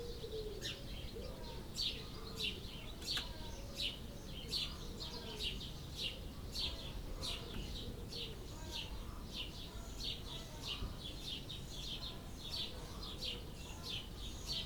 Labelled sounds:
Barn Swallow (Hirundo rustica)
- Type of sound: call